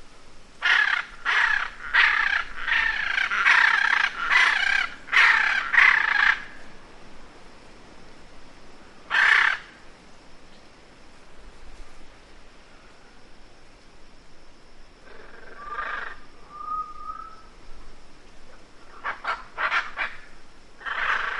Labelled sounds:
Hyacinth Macaw (Anodorhynchus hyacinthinus)
- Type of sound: call